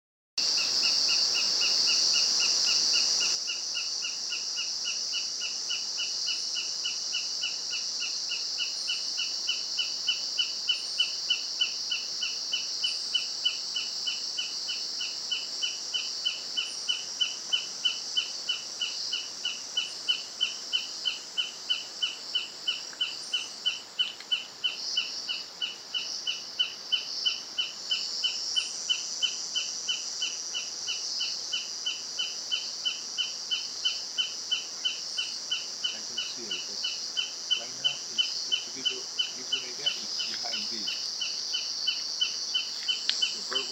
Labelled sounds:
Choco Tapaculo (Scytalopus chocoensis)
- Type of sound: song
- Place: Montezuma Peak Road, Pueblo Rico, Risaralda, W Andes - Tatama National Park, Colombia
- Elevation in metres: 1300
- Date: 2016-04-11 14:00
- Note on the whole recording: Same individual as in XC315905